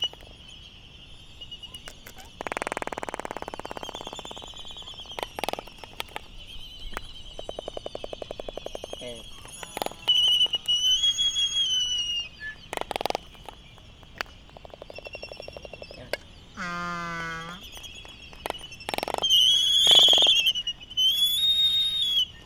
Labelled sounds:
Laysan Albatross (Phoebastria immutabilis)